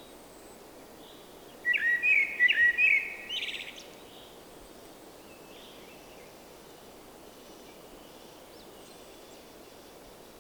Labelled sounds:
Common Blackbird (Turdus merula)
- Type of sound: song